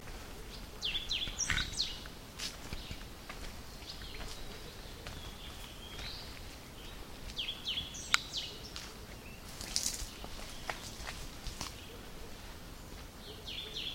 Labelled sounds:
Rusty Sparrow (Aimophila rufescens)
- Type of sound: song
- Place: Apaneca, Ahuachapán, Parche de Bosque Las Isabellas, El Salvador
- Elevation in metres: 1100
- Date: 2013-04-06 07:30